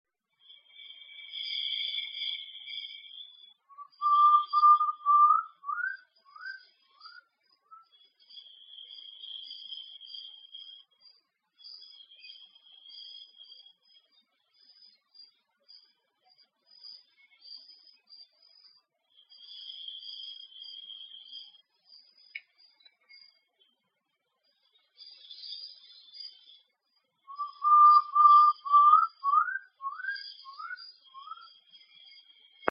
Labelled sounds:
Oriental Bay Owl (Phodilus badius)
- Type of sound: call
- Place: p.m. Thailand Khao Pra Bang Khram
- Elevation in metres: 50
- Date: 2012-08-13 10:30